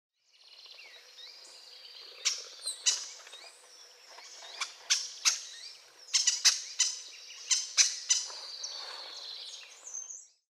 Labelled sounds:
Buff-browed Foliage-gleaner (Syndactyla rufosuperciliata)
- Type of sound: call
- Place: Santa Laura pass, Salta, Argentina
- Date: 2013-10-16 07:00